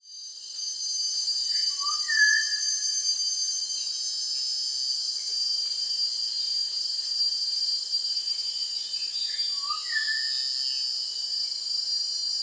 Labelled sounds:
Dark-throated Oriole (Oriolus xanthonotus)
- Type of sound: song
- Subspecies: xanthonotus
- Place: Johor, Panti Forest Reserve, Bunker Trail, Malaysia
- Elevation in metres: 10
- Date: 2024-03-16 10:30